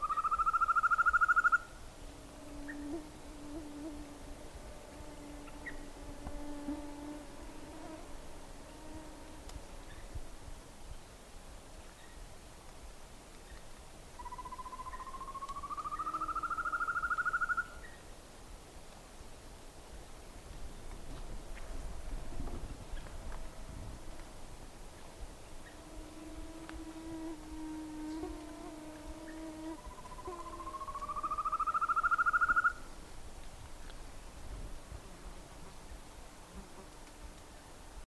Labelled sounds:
Rufous-tailed Antthrush (Chamaeza ruficauda)
- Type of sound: Song